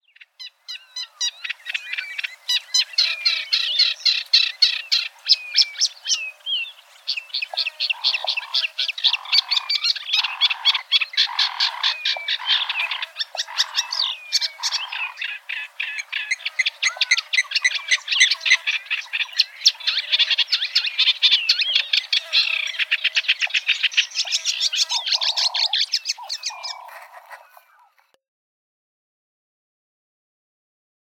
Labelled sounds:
African Reed Warbler (Acrocephalus baeticatus)
- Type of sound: song
- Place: Emthanjeni Local Municipality, Bo-Karoo, Northern Cape, South Africa
- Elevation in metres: 1300
- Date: 2020-10-16 16:30
- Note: Calling from thick reed bed